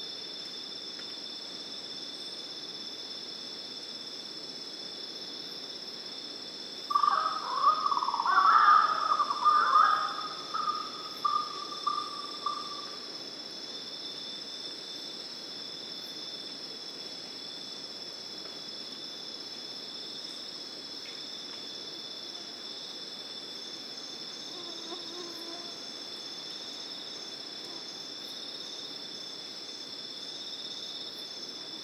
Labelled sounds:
Orange-footed Scrubfowl (Megapodius reinwardt)
- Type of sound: song